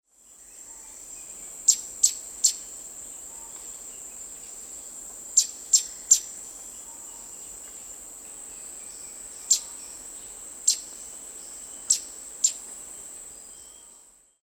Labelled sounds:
Wedge-billed Woodcreeper (Glyphorynchus spirurus)
- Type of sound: call
- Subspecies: pectoralis
- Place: Esmeraldas: Playa de Oro, village and vicinity, Río Santiago, Ecuador
- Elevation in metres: 70
- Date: 1996-06-01